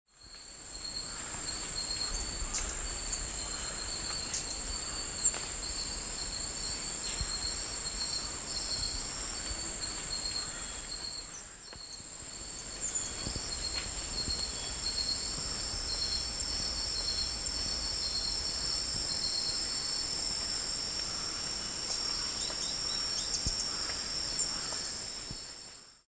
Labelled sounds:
Tooth-billed Hummingbird (Androdon aequatorialis)
- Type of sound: call, song
- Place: Esmeraldas: Playa de Oro, foothill zone ca. 7 km E of village, Río Santiago, Ecuador
- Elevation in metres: 120
- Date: 1997-04-25
- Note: Moore et al. 2013: Bird Sounds of Ecuador DVD Edited and intervals shortened